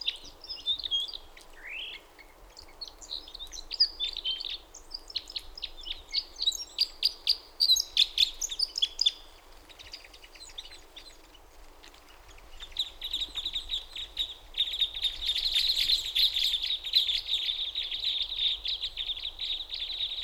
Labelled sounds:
Red Crossbill (Loxia curvirostra)